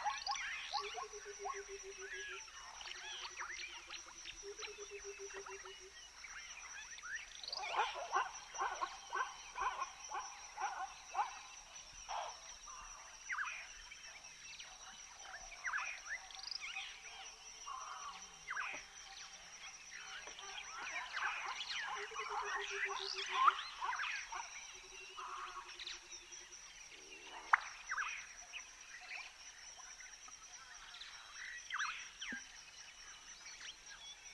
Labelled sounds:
Black-bellied Bustard (Lissotis melanogaster)
- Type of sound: call